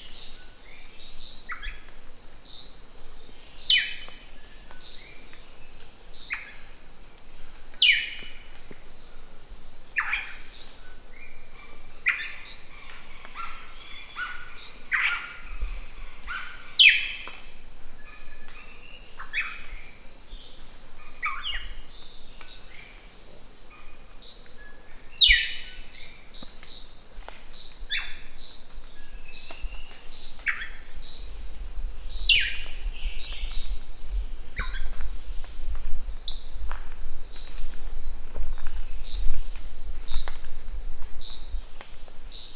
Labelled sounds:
Pearly-eyed Thrasher (Margarops fuscatus)
- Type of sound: song